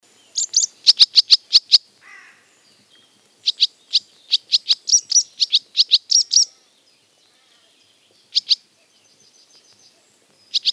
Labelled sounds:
Icterine Warbler (Hippolais icterina)
- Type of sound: song
- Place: Broye-Aubigney-Montseugny, Haute-Saône, Bourgogne Franche-Comté, France
- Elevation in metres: 200
- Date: 1984-05-26 08:00